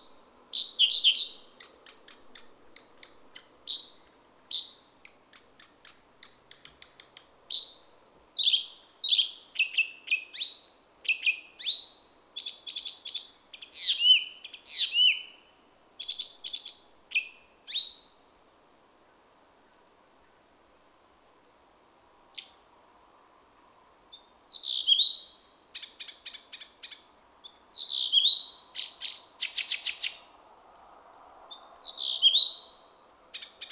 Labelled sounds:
Blyth's Reed Warbler (Acrocephalus dumetorum)